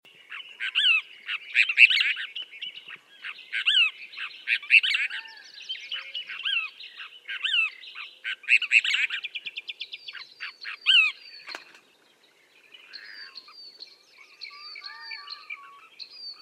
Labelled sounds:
Cassin's Kingbird (Tyrannus vociferans)
- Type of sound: dawn song
- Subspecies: vociferans
- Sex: male
- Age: adult
- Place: Carlisle Canyon, Grant County, New Mexico, United States
- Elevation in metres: 1400
- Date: 2018-06-01 04:40
- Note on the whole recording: not seen; singing from inside a large, isolated juniper, departing after not too long; interval shortened at 0:48, probably the same individual (in the same tree again); took of at the end (about the normal end of dawn song period); thinking about it, the time may be AZ time (MST)